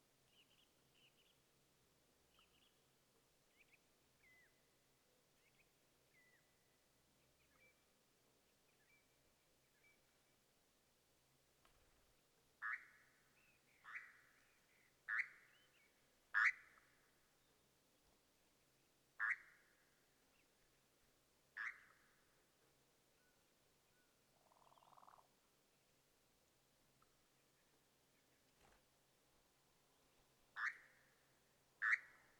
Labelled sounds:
European Nightjar (Caprimulgus europaeus)